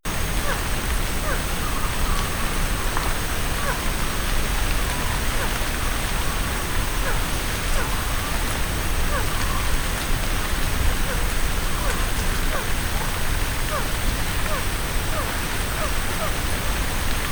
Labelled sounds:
Slaty-tailed Trogon (Trogon massena)
- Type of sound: call
- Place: Pipeline Road, Soberania National Park, Panama
- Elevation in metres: 70
- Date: 2017-04-07 11:00
- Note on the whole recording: Unusual soft grunting call from up a tree from within dense foliage, out of view. Calls similar to those in XC166666 and XC126182 (but much quieter). Background noise was rain